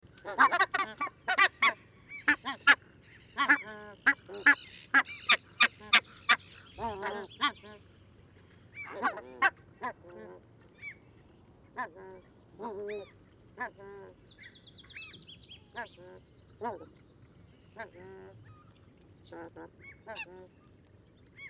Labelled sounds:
Barnacle Goose (Branta leucopsis)
- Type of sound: alarm call, call
- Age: adult
- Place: Maln, Hudiksvall, Hudiksvall County, Gävleborgs län, Sweden
- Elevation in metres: 0
- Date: 2021-05-29 09:57